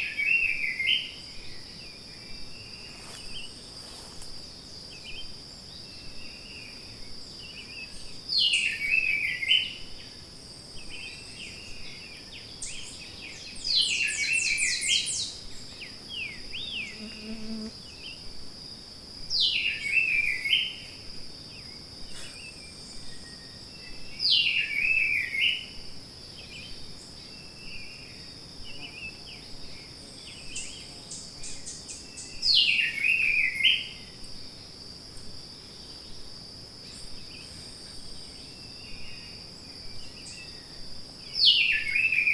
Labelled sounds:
White-breasted Wood Wren (Henicorhina leucosticta)
- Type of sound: song